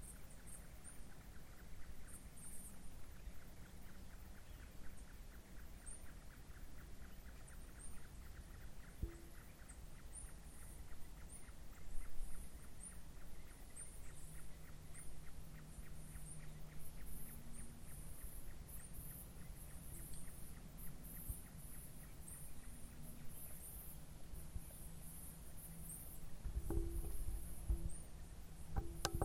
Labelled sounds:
Blackish Tapaculo (Scytalopus latrans)
- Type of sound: song